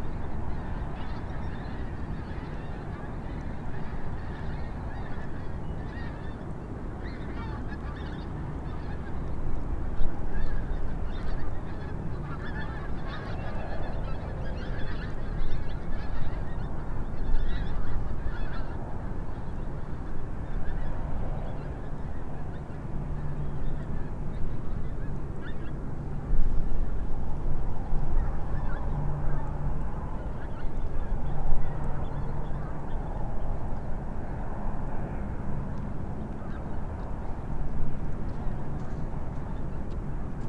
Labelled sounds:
Pink-footed Goose (Anser brachyrhynchus)